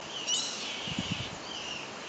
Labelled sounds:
Yellow-headed Caracara (Milvago chimachima)
- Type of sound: call
- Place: Santa María, Boyacá, Colombia
- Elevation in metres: 750
- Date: 2016-05-16 11:13